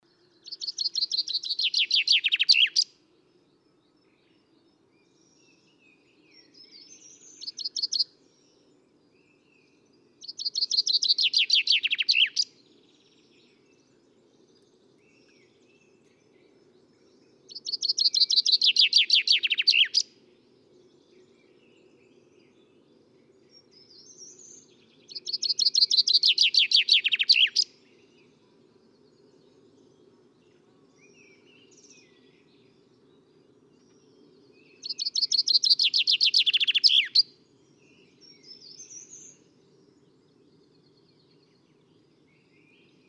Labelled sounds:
Common Chaffinch (Fringilla coelebs)
- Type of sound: song
- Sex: male
- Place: Coll del Bruc, Anoia, Catalunya, Spain
- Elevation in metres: 650
- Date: 2017-05-24 08:30